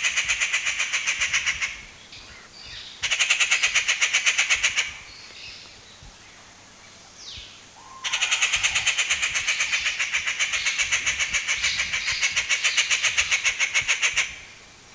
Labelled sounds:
Rufous Treepie (Dendrocitta vagabunda)
- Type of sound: call